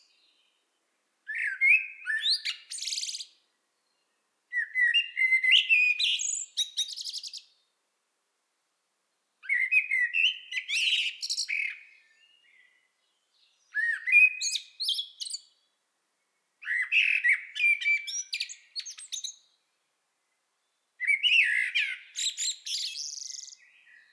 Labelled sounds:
Common Blackbird (Turdus merula)
- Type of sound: song